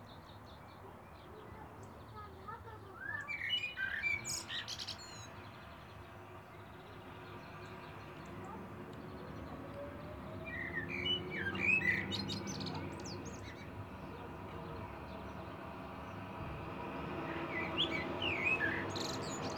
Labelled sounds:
Common Blackbird (Turdus merula)
- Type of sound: song